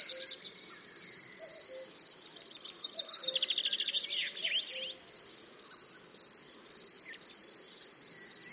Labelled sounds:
Common Cuckoo (Cuculus canorus)
- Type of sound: song
- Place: Aujols, Lot, Occitanie, France
- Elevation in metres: 240
- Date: 2019-04-20 20:30